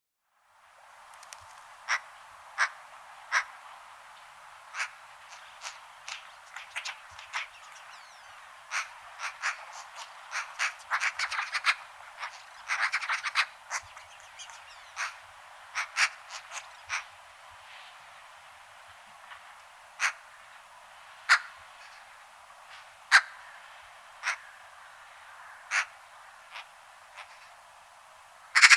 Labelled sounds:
Eurasian Magpie (Pica pica)
- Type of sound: call, song
- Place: Soukanlahti, Espoo, Uusimaa, Finland
- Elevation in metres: 20
- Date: 2015-02-28 12:00